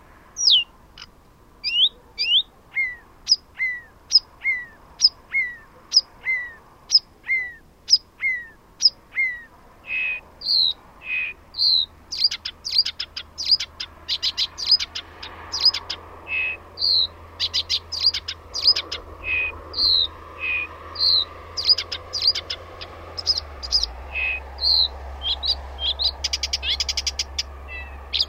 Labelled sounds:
Blyth's Reed Warbler (Acrocephalus dumetorum)
- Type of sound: song